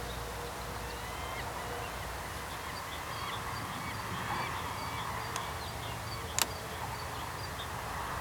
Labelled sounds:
Lanner Falcon (Falco biarmicus)
- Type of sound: call
- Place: Matera, Province of Matera, Basilicata, Italy
- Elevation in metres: 200
- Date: 2014-02-25 12:30
- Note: Observed a couple